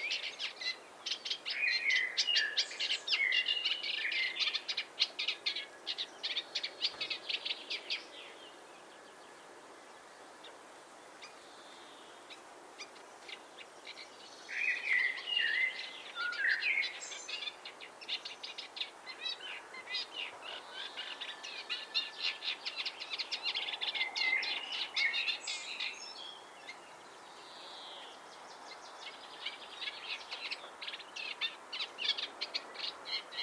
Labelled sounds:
Eurasian Reed Warbler (Acrocephalus scirpaceus)
- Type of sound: song